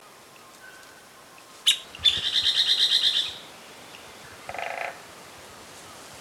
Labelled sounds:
White-spotted Woodpecker (Veniliornis spilogaster)
- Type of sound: call
- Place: Intervales National Park, Sao Paulo, Brazil
- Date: 2004-08-05 11:15
- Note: ID certainty 100%. (Archiv. tape 331 side A track 41 seq. A)